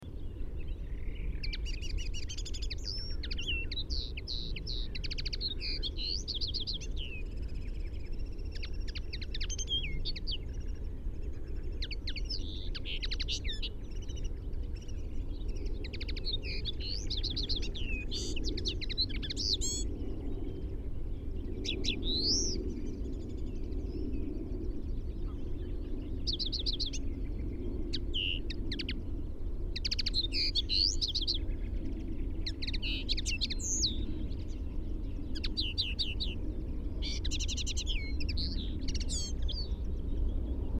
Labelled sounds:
Common Linnet (Linaria cannabina)
- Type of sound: song of a perched male
- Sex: male
- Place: Dune reserve near Castricum, Noord-Holland, Netherlands
- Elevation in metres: 0
- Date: 2009-04-16 07:11